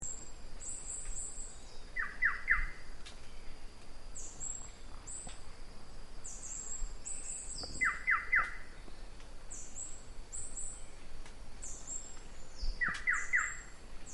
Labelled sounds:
Long-billed Wren (Cantorchilus longirostris)
- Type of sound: call
- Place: Reserva Ecológica de Guapi Açu (REGUA), RJ, Brazil
- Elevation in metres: 30
- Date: 2011-12-03 09:10
- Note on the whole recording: Triplet calls. Recorded from footpaths that encircle the wetlands on the main lodge grounds